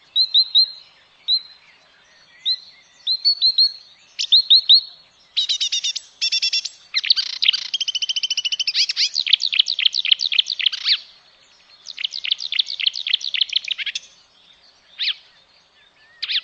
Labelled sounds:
Marsh Warbler (Acrocephalus palustris)
- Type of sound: song